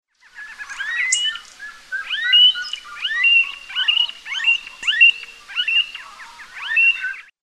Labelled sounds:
Smooth-billed Ani (Crotophaga ani)
- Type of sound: ID certainty 100%. (Archiv. tape 371 side B track 31 seq. A)